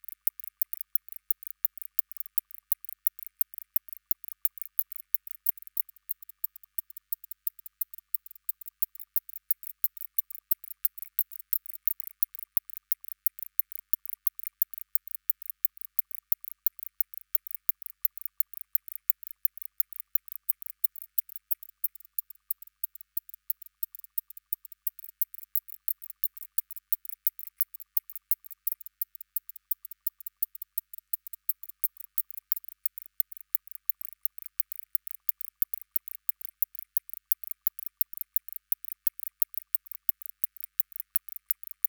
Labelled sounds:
Hvar Saw Bush-cricket (Barbitistes kaltenbachi)
- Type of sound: calling song